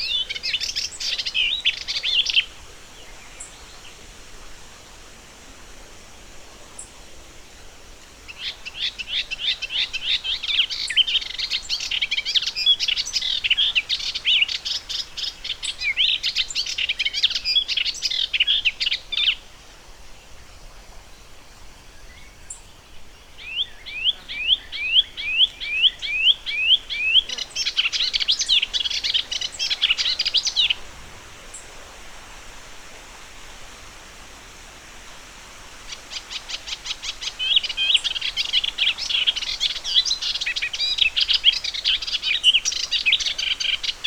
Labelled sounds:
Melodious Warbler (Hippolais polyglotta)
- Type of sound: song